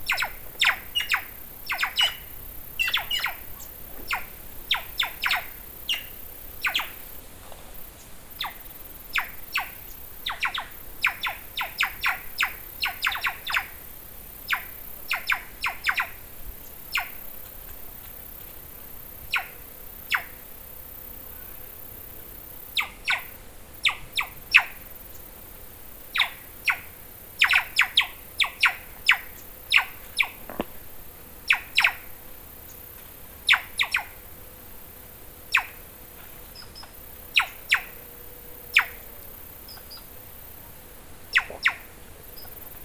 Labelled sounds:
Plush-crested Jay (Cyanocorax chrysops)
- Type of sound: chorus